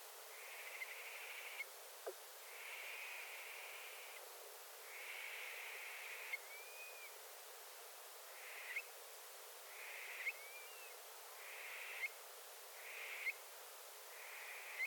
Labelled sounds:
Eurasian Stone-curlew (Burhinus oedicnemus)